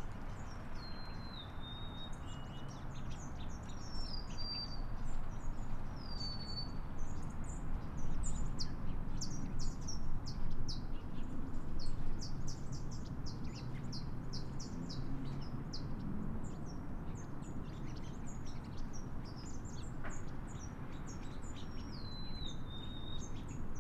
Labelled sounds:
Golden-crowned Sparrow (Zonotrichia atricapilla)
- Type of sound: individuals